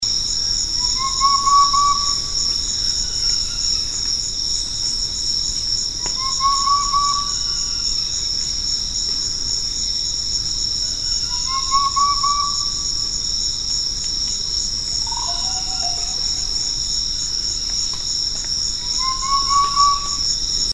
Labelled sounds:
Tapajos Antpitta (Myrmothera subcanescens)
- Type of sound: song
- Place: Parque Nacional da Amazônia, Brazil
- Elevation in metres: 90
- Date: 2000-09-07 09:21